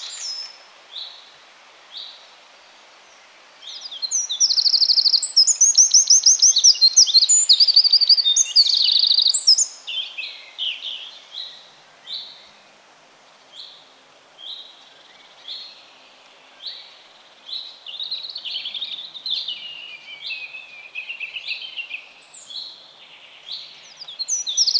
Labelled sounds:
Eurasian Wren (Troglodytes troglodytes)
- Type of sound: song